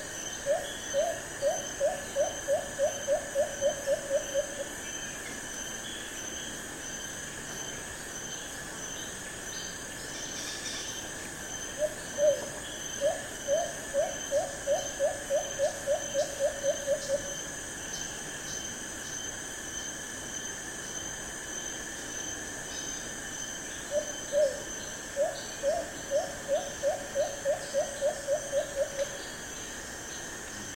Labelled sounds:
White-eared Brown Dove (Phapitreron leucotis)
- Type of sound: song